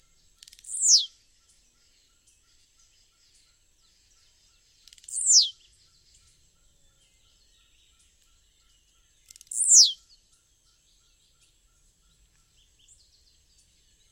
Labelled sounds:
Blue-black Grassquit (Volatinia jacarina)
- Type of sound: song
- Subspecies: splendens
- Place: Mecayapan, Mecayapan, Veracruz, Mexico
- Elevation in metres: 320
- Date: 2017-06-27 08:30